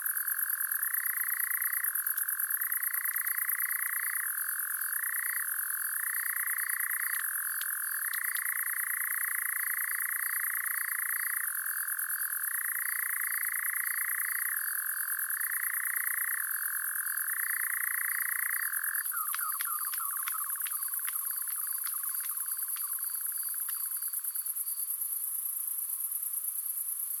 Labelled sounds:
European Nightjar (Caprimulgus europaeus)
- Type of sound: song
- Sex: male
- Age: adult
- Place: Arrondissement de Saint-Jean-d'Angély (near Saint-Savinien), Charente-Maritime, Nouvelle-Aquitaine, France
- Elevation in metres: 20
- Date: 2022-07-03 23:00